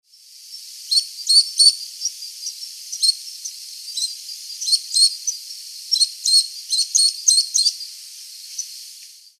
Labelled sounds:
Tiny Hawk (Accipiter superciliosus)
- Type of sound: call
- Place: Santa Rosa, Caaguazu, Paraguay
- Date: 2002-09-06